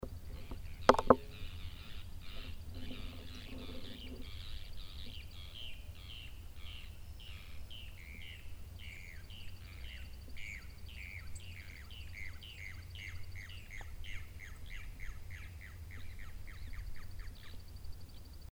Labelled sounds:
Brown Cacholote (Pseudoseisura lophotes)
- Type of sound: pm
- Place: Argentina Campo Avalos, Ea Cambai-Potrero Lonja Alta, Monte Caseros, Corrientes, Argentina
- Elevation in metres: 80
- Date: 2010-08-18